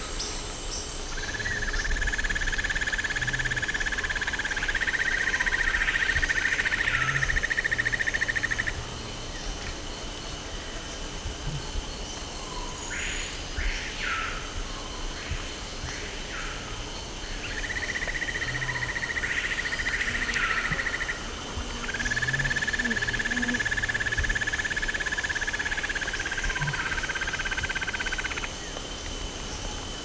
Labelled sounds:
White-necked Puffbird (Notharchus hyperrhynchus)
- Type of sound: song
- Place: Bolivia Noel Kempff Mercado National Park, Los Fierros, Bolivia
- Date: 2002-11-22 10:05